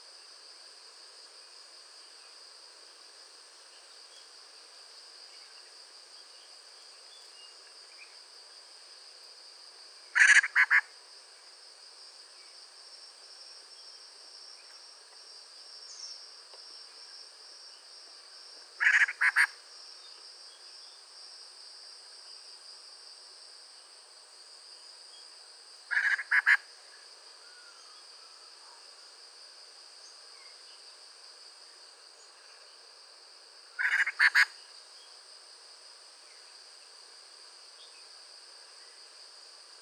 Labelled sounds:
Grey Treepie (Dendrocitta formosae)
- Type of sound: call